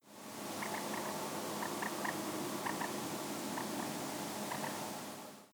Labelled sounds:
Common Moorhen (Gallinula chloropus)
- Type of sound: nocturnal flight call
- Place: Cordes-sur-Ciel, Tarn, Occitanie, France
- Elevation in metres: 280
- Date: 2020-04-09 01:10